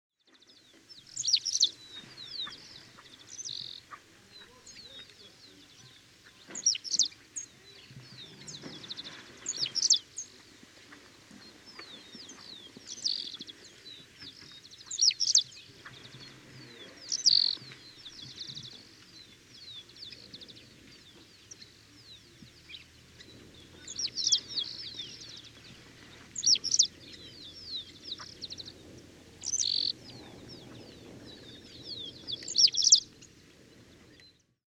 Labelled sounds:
Hellmayr's Pipit (Anthus hellmayri)
- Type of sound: song
- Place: El Infiernillo pass north of Tafi del Valle, Tucuman, Argentina
- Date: 2013-10-12 09:00